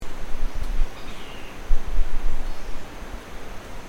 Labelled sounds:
Squirrel Cuckoo (Piaya cayana)
- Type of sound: song
- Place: Santa Fé de Antioquia, Antioquia, Colombia
- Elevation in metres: 700
- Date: 2017-06-23 17:00
- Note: Same individual as XC433574. Same habitat conditions